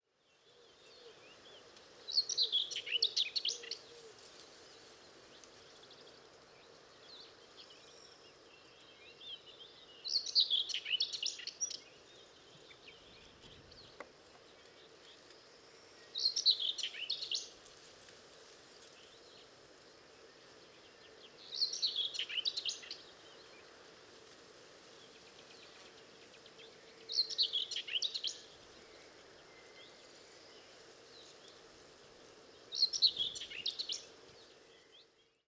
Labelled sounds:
Common Whitethroat (Curruca communis)
- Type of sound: song
- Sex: male
- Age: adult
- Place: Burgohondo - el Tiemblo - Cebreros (Valle del Alberche y Tierra de Pinares) (near Navalperal de Pinares), Ávila, Castile and León, Spain
- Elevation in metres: 1500
- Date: 2022-05-20 17:00
- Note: Bird perched on a bush in a windy day. Habitat: mountain pass with abundant bush